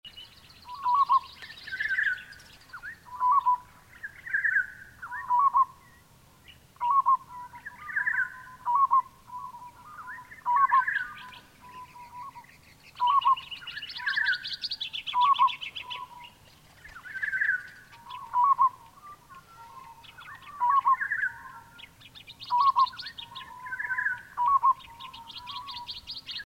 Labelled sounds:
Peaceful Dove (Geopelia placida)
- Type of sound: call
- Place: Broome Bird Observatory, Western Australia, Australia
- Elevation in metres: 20
- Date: 2018-08-15 07:35
- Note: Recording amplified ~13 dB. A small flock of Peaceful Doves in pindan woodland. Typical and familiar calls